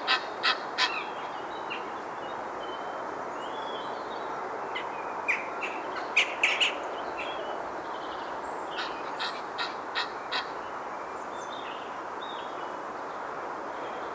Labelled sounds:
Egyptian Goose (Alopochen aegyptiaca)